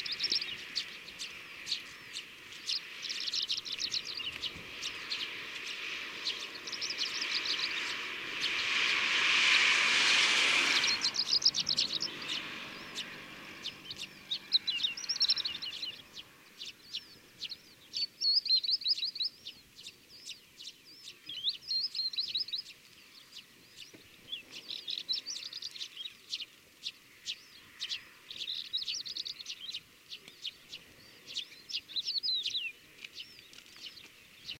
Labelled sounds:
Hume's Short-toed Lark (Calandrella acutirostris)